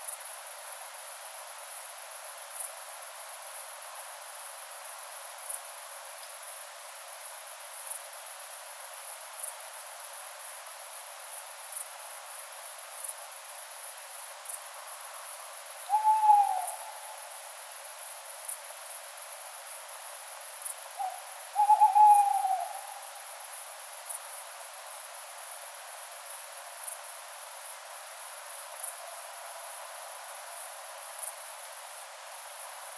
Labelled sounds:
Tawny Owl (Strix aluco)
- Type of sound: song